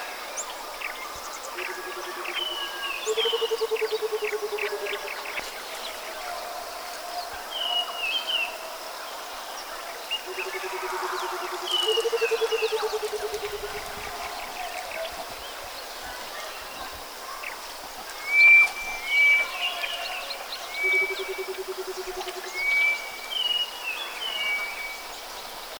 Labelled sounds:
Burchell's Coucal (Centropus burchellii)
- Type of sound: song